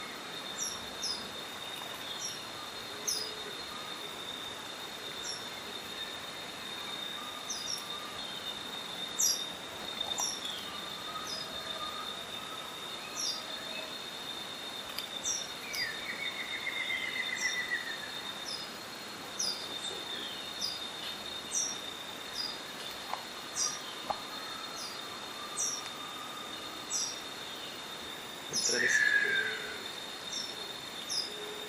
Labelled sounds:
Blue-tufted Starthroat (Heliomaster furcifer)
- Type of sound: song
- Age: adult
- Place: Taquaral de Goiás, Taquaral de Goiás, Goiás, Brazil
- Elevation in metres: 750
- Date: 2022-05-27 6:37